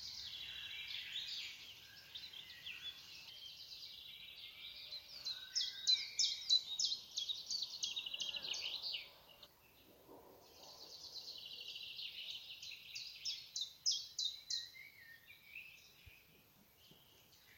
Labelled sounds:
Common Chiffchaff (Phylloscopus collybita)
- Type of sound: song